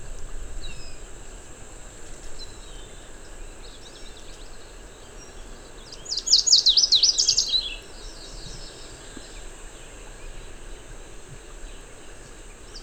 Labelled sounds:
Lazuli Bunting (Passerina amoena)
- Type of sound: song